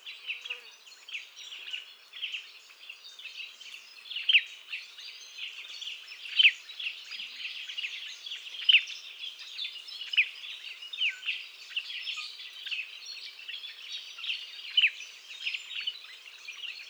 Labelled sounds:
Grey Silky-flycatcher (Ptiliogonys cinereus)
- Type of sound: call